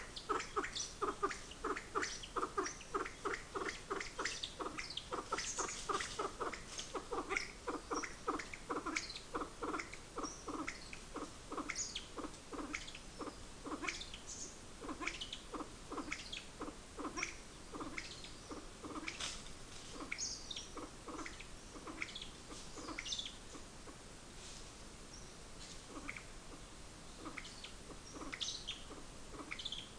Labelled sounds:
Kalij Pheasant (Lophura leucomelanos)
- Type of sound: alarm call, call
- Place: Wangdue Phodrang, Bhutan
- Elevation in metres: 1300
- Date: 2017-03-22 21:30
- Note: This recording came from a Static-Sensor placed at a site near Ada Lake, Lomtshokha, Tsirang, Bhutan (precise co-ords currently unavailable) Not Filtered Time of day may be GMT Probably a monkey or squirrel?